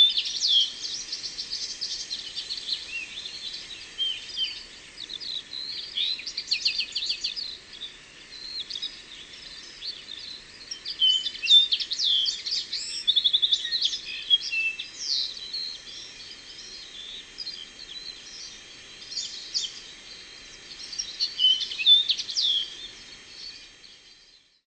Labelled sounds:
Common Linnet (Linaria cannabina)
- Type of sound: song